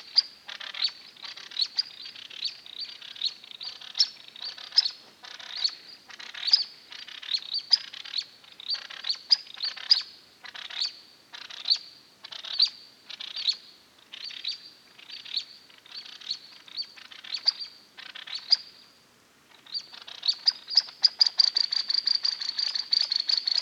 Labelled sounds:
Black-fronted Dotterel (Elseyornis melanops)
- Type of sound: call